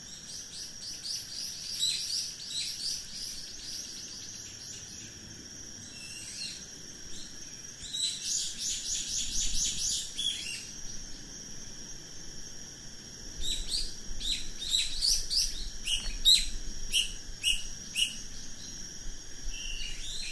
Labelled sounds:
Brown-eared Bulbul (Hypsipetes amaurotis)